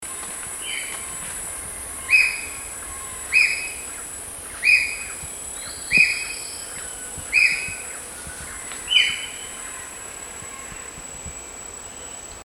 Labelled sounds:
Ornate Hawk-Eagle (Spizaetus ornatus)
- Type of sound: call
- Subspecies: ornatus
- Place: Rio Chandless - Parque Estadual Chandless, Manoel Urbano - Acre, Brazil
- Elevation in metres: 180
- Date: 2019-05-07 07:00